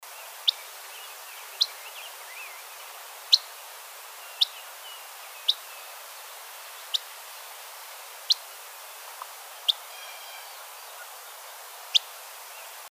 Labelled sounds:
Least Flycatcher (Empidonax minimus)
- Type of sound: call
- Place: Elsen's Hill, DuPage County, Illinois, United States
- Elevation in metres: 240
- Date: 2016-05-14 06:16